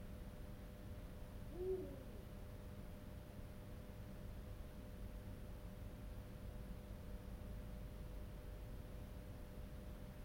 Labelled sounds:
Eurasian Eagle-Owl (Bubo bubo)
- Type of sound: call